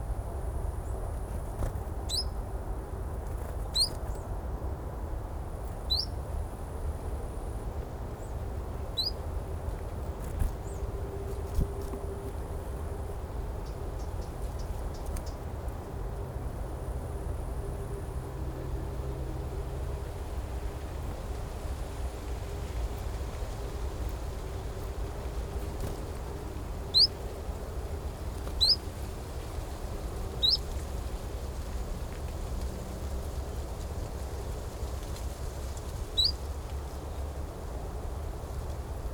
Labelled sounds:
Common Chiffchaff (Phylloscopus collybita)
- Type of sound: call